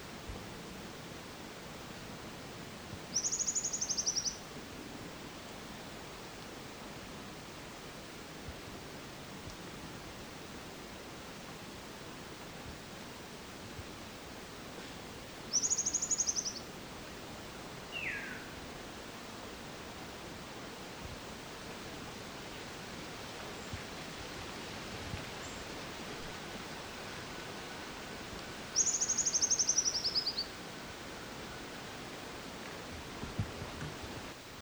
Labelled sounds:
White-browed Gnatcatcher (Polioptila bilineata)
- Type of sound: song